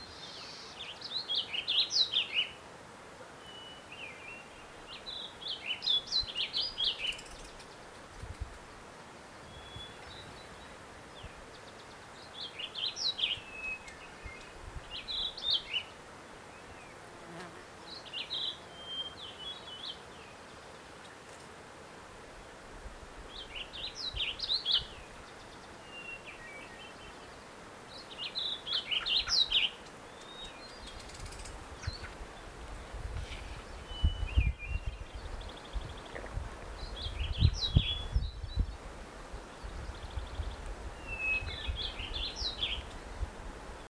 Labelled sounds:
Warbling Vireo (Vireo gilvus)
- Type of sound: song